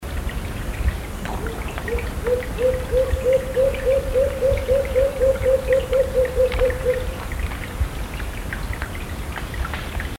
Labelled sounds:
Yellow-bibbed Fruit Dove (Ptilinopus solomonensis)
- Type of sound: song
- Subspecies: solomonensis
- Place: Tawaitara 3 km E Kirakira, Makira, Solomon Islands
- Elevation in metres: 20
- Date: 2006-11-24 16:40